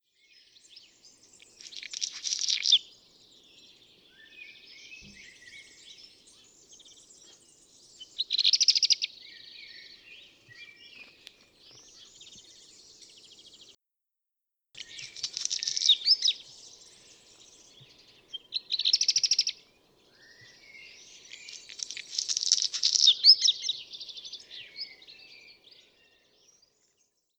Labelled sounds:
Black Redstart (Phoenicurus ochruros)
- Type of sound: song
- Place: Arrondissement de Prades (near Arboussols), Pyrénées-Orientales, Occitanie, France
- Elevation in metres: 550
- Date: 2022-03-19 07:06